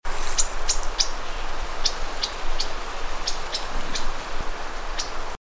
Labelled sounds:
Bewick's Wren (Thryomanes bewickii)
- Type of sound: call
- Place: Rocky Point Bird Observatory, Metchosin, Vancouver Island, BC, Canada
- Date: 2012-09-01 11:11